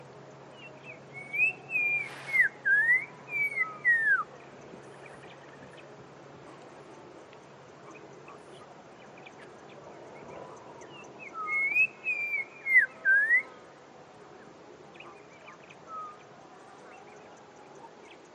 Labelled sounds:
Black-crowned Tchagra (Tchagra senegalus)
- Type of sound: song
- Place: Peddie (near Hamburg), Amatole, Eastern Cape, South Africa
- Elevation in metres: 10
- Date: 2017-02-04 07:30